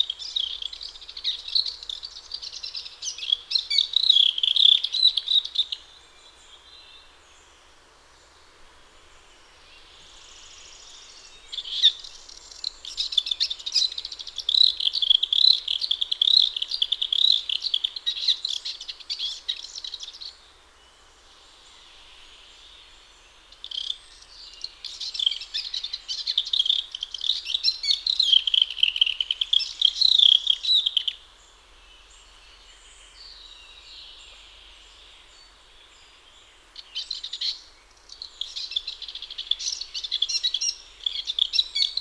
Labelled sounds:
Garden Warbler (Sylvia borin)
- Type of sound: song